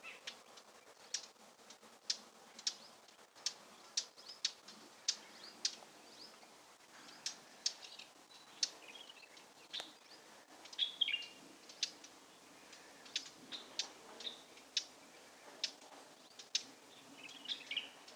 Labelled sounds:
Lesser Whitethroat (Curruca curruca)
- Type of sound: call
- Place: Zainabad, Gujarat, India
- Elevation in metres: 20
- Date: 2018-11-10 07:00